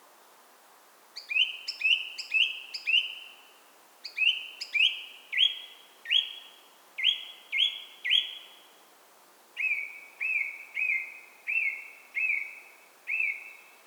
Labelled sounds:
Song Thrush (Turdus philomelos)
- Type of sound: song